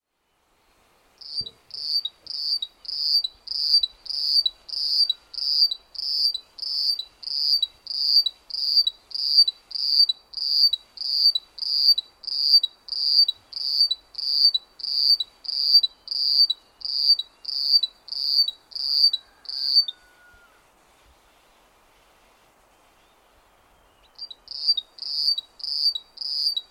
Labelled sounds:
Russet Bush Warbler (Locustella mandelli)
- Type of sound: song
- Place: Kanpetlet, Mindat, Chin State, Myanmar
- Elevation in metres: 1800
- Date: 2016-04-01 06:00
- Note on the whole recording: 1800 m. Approaching and singing very closely in response to playback. Seen well